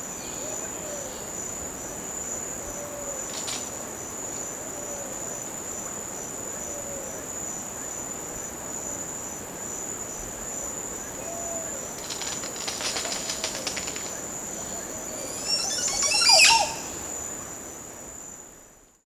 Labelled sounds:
Montezuma Oropendola (Psarocolius montezuma)